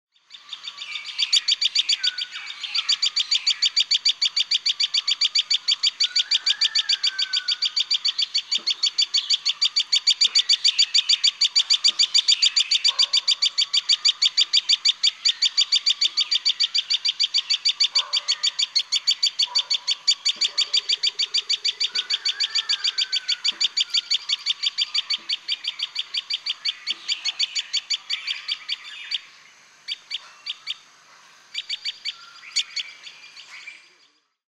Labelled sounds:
Common Tailorbird (Orthotomus sutorius)